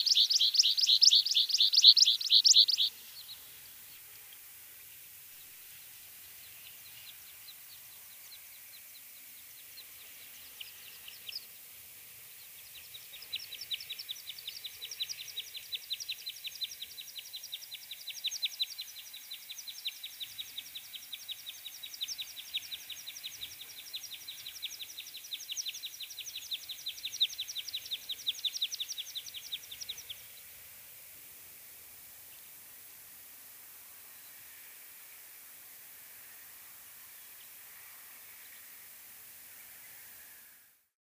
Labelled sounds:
Buff-bellied Pipit (Anthus rubescens)